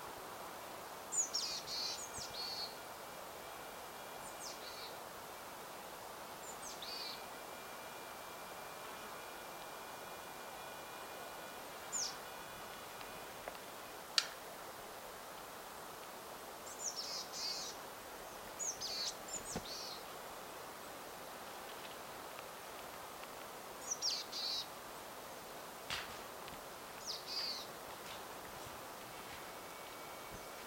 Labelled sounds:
Boreal Chickadee (Poecile hudsonicus)
- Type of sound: call